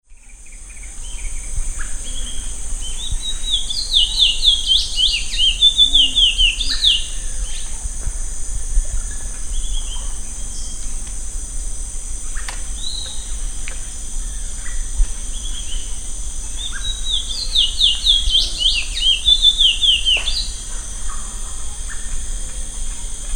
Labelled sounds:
Chestnut-bellied Seed Finch (Sporophila angolensis)
- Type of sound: Song
- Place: Explorama Lodge, Loreto, Peru
- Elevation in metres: 100
- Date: 2008-12-31 16:50